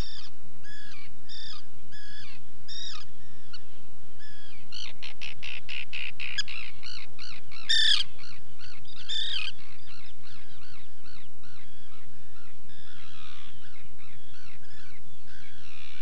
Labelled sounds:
Common Tern (Sterna hirundo)
- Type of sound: flight call